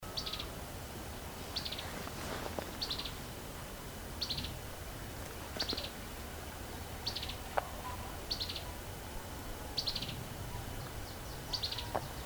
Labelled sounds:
White-throated Tyrannulet (Mecocerculus leucophrys)
- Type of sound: song
- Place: Colombia Aurora Alta_Bogota, Colombia
- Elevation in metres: 2600
- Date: 2011-12-18 08:00